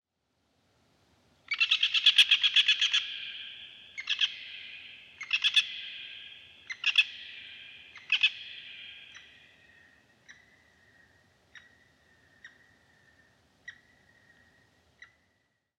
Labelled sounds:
Grey-headed Woodpecker (Picus canus)